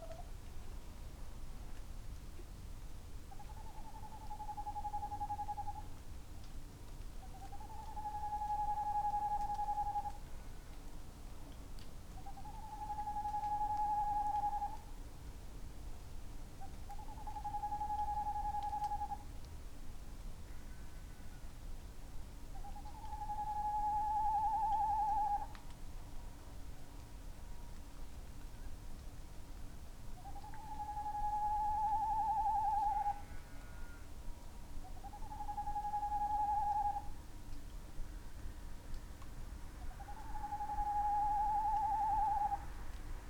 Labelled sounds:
Tawny Owl (Strix aluco)